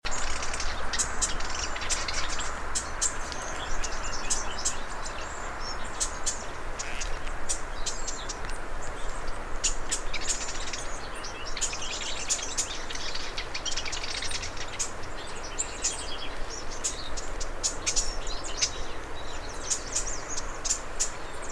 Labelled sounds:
Marsh Wren (Cistothorus palustris)
- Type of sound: call, song
- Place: Swan Lake, Victoria, Vancouver Island, BC, Canada
- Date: 2012-09-02 07:55